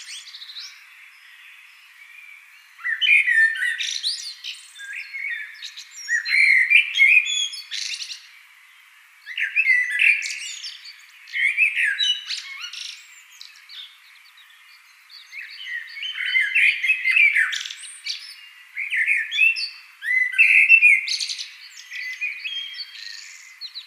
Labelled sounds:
Common Blackbird (Turdus merula)
- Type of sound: song